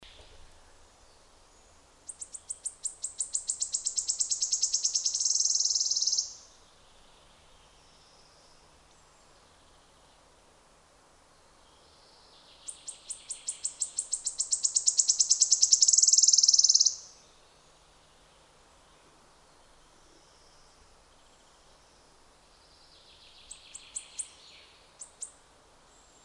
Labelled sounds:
Wood Warbler (Phylloscopus sibilatrix)
- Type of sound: song
- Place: Punkaharju, Savonlinna, Southern Savonia, Finland
- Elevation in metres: 90
- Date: 2014-06-29 09:30